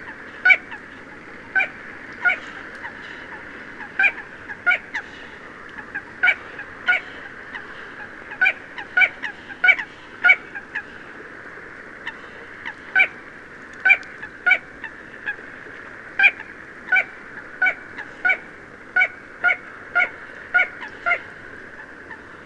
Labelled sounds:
Little Crake (Zapornia parva)
- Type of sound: song